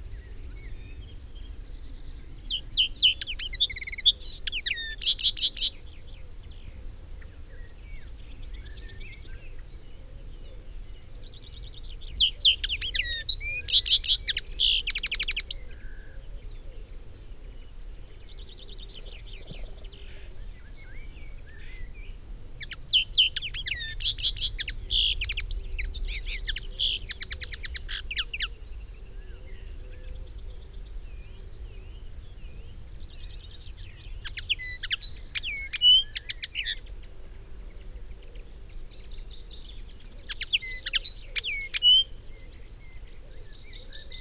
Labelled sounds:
Common Linnet (Linaria cannabina)
- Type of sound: song